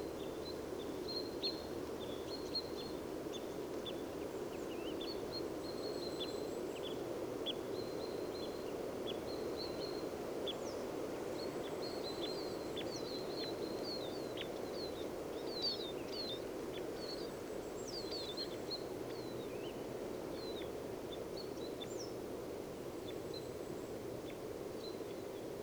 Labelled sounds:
Parrot Crossbill (Loxia pytyopsittacus)